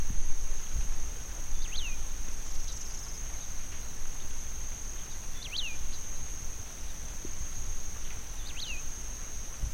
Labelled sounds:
Wedge-tailed Grass Finch (Emberizoides herbicola)
- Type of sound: song
- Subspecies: sphenurus
- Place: Bragança, Para, Brazil
- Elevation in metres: 10
- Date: 2014-05-11 08:00
- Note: in a small grassland enclave within mangrove forests